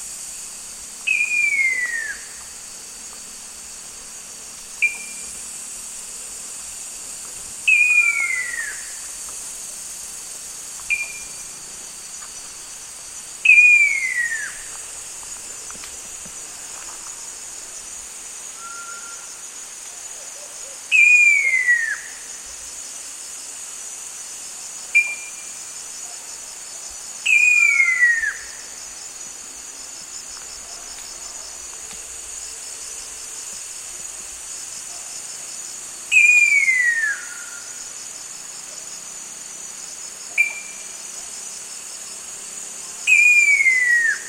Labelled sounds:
Great Eared Nightjar (Lyncornis macrotis)
- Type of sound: song